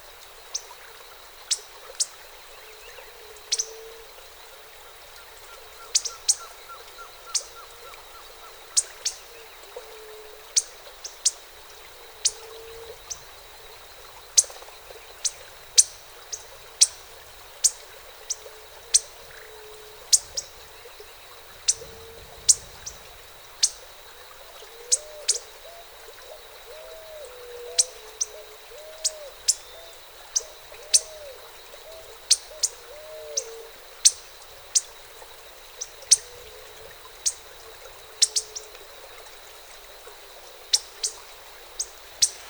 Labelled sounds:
Magpie Tanager (Cissopis leverianus)
- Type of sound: call